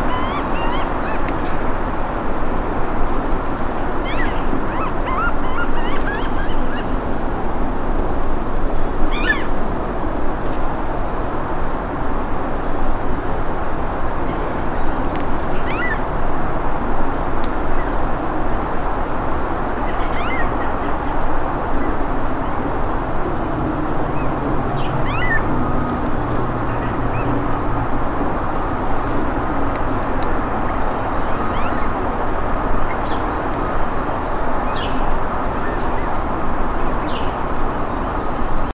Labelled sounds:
Franklin's Gull (Leucophaeus pipixcan)
- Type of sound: Recorded on a Marantz PMD661 recorder using a Sennheiser ME66 microphone. playback-used:no